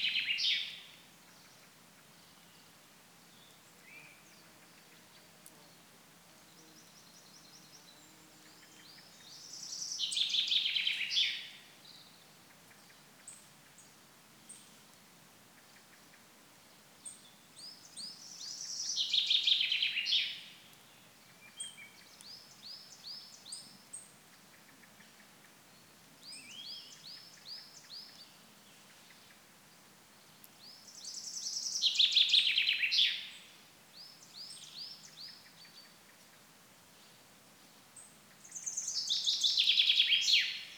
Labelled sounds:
Common Chaffinch (Fringilla coelebs)